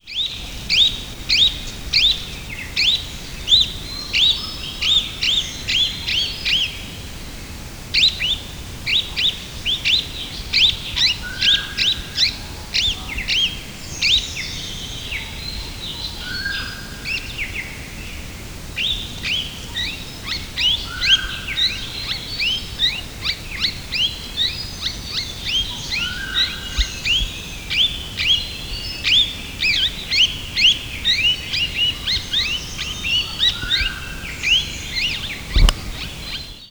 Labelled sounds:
Blossom-headed Parakeet (Psittacula roseata)
- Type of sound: call
- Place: Doi Inthanon National Park, KM 13, Thailand
- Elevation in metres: 550
- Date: 1991-03-24